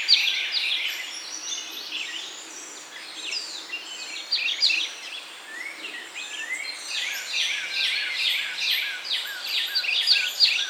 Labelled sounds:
Mourning Warbler (Geothlypis philadelphia)
- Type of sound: song